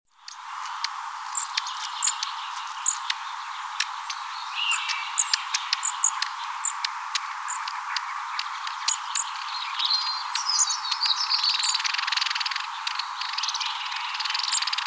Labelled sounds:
Long-tailed Tit (Aegithalos caudatus)
- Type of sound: begging call, call
- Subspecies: rosaceus
- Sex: female, male
- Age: adult
- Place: Loch Albhaidh, Strath Spè, Na Gaidhealtachd, Scotland, United Kingdom
- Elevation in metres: 200
- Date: 2021-03-18 10:46
- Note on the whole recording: A pair foraging in birch trees, also looking at potential nest site. Fast churring call associated with finding a suitable fork in the birch tree for nesting